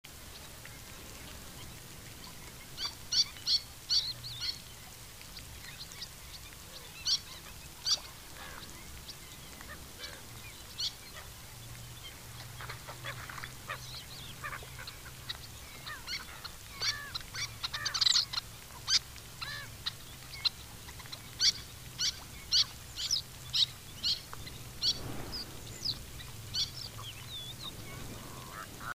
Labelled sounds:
Little Tern (Sternula albifrons)
- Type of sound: flight call
- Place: salinas de bonanza, sanlúcar de barrameda, cádiz, andalucía, Spain
- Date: 2016-06-18